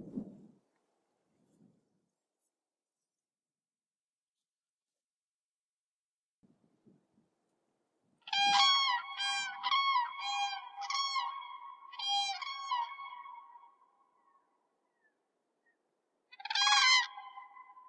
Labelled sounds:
Common Crane (Grus grus)